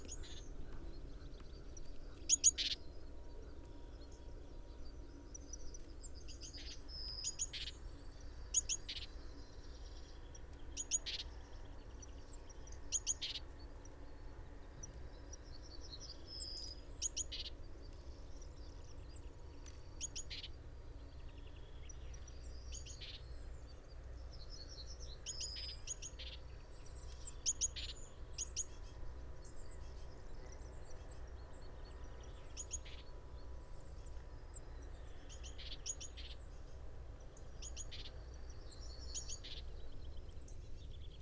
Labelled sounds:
Great Tit (Parus major)
- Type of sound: call
- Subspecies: newtoni
- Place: Ryedale District (near Helperthorpe), North Yorkshire, England, United Kingdom
- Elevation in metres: 80
- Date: 2021-03-04 08:25